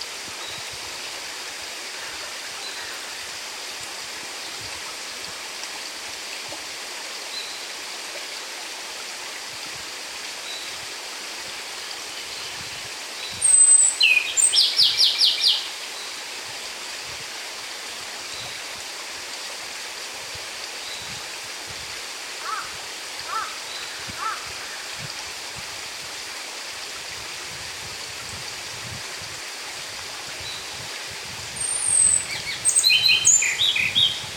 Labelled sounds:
Okinawa Robin (Larvivora namiyei)